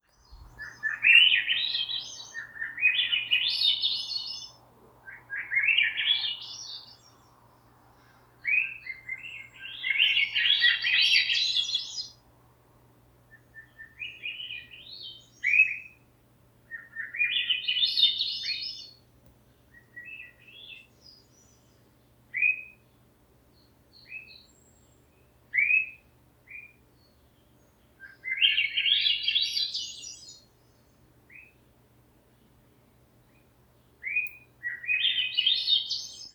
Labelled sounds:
Swainson's Thrush (Catharus ustulatus)
- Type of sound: call, song
- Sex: female, male
- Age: adult
- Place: Camano Island, United States
- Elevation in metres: 300
- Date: 2023-07-02 18:30
- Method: in the hand
- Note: multiple Swainson's calls and songs simultaneously